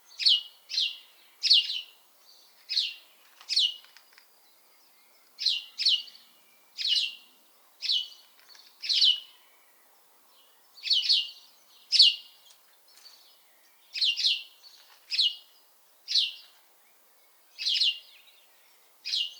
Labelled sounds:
House Sparrow (Passer domesticus)
- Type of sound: song